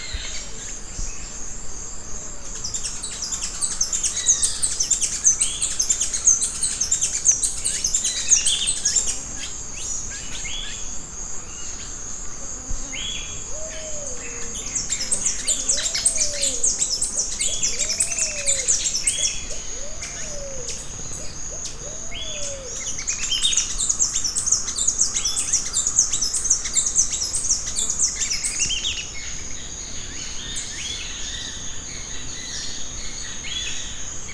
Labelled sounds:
Pearly-breasted Conebill (Conirostrum margaritae)
- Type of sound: song